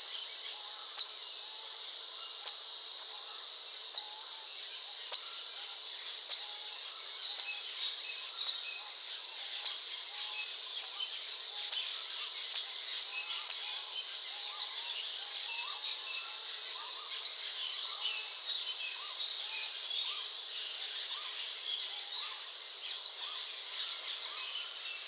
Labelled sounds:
Scaly-breasted Cupwing (Pnoepyga albiventer)